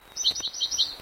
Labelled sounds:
Spotted Towhee (Pipilo maculatus)
- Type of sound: song
- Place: Albion, Mendocino, California, United States
- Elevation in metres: 110
- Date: 2013-06-13 11:30
- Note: Processed recording to reduce wind noise and clipped to target call. Unsure of ID